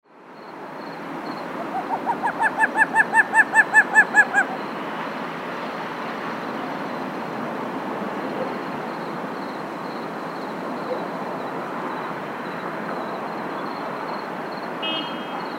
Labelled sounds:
Koepcke's Screech Owl (Megascops koepckeae)
- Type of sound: song
- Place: Hoya de Loja - Área Urbana, Ecuador
- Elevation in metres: 2100
- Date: 2018-05-02 22:00
- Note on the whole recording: First documented records of Megascops koepckeae in Ecuador. Records made by Leonardo Ordóñez-Delgado, Juan Freile and Adrian Orihuela